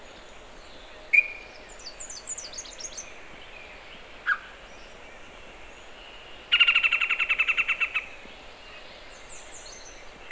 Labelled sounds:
Yellow-breasted Chat (Icteria virens)
- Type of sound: song
- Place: Moffett River Bottoms, OK, United States
- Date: 1998-04-10 10:00
- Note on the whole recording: ID certainty 100%. (Archiv. tape 72 side B track 26 seq. A)